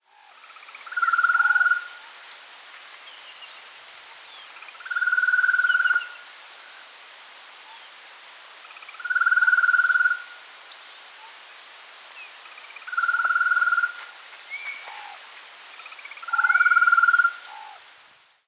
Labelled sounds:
Olive Bushshrike (Chlorophoneus olivaceus)
- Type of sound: song
- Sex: male
- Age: adult
- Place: Southwell, near Grahamstown, Western District, Eastern Cape, South Africa
- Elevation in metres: 220
- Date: 2019-12-01 07:39
- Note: Giving trilling call from valley scrub